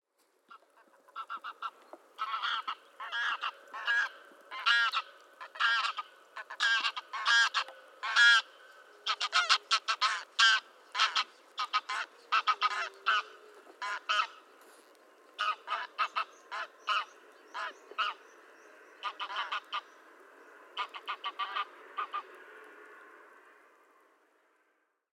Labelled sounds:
Greylag Goose (Anser anser)
- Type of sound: flight call
- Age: adult
- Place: Bäckhalladalens Naturreservat, Simrishamn, Simrishamn Municipality, Skåne County, Sweden
- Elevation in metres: 60
- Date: 2024-03-25 15:00
- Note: SNR 54db (ISO/ITU). A pair was flying over. Audacity: highpass filter + normalizing